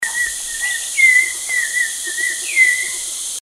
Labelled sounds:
White-headed Vanga (Artamella viridis)
- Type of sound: song
- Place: Ankarafantsika National Park, Mahajanga Province, Madagascar
- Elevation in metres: 110
- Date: 2013-12-03 05:30